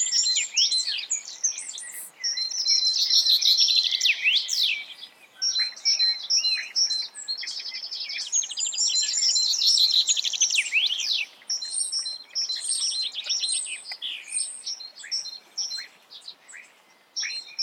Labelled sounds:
Great Tit (Parus major)
- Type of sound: call